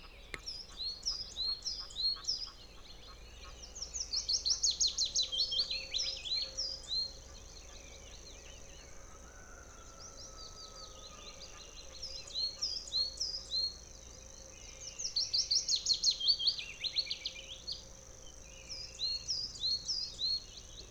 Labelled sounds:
Common Grasshopper Warbler (Locustella naevia)
- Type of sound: song